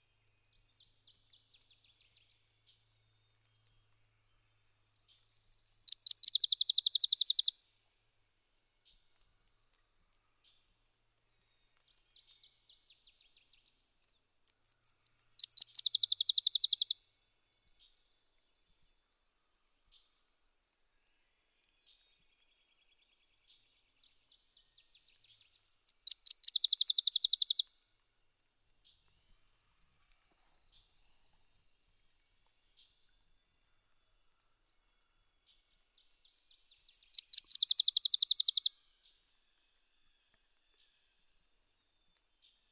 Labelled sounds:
Tennessee Warbler (Leiothlypis peregrina)
- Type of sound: song